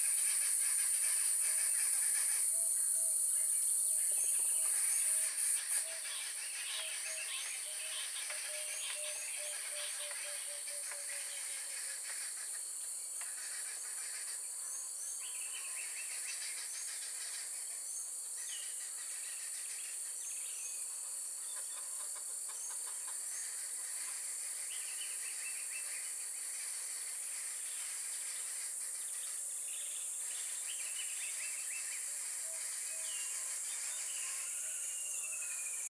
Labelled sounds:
Green Wood Hoopoe (Phoeniculus purpureus)
- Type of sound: call